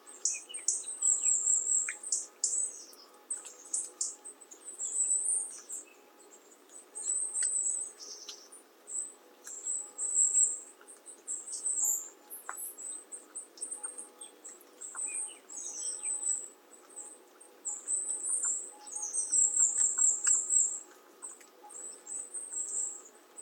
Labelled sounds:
Common Firecrest (Regulus ignicapilla)